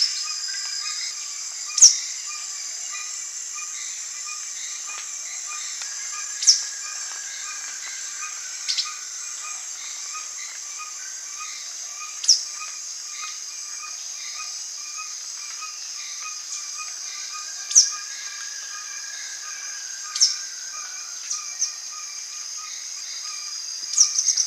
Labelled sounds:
White-eyed Stipplethroat (Epinecrophylla leucophthalma)